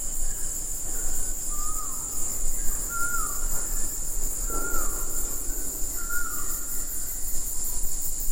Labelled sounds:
Asian Koel (Eudynamys scolopaceus)
- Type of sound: song
- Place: East Morotai, Morotai Island, North Maluku, Indonesia
- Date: 2014-07-05 08:50
- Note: In coconut plantations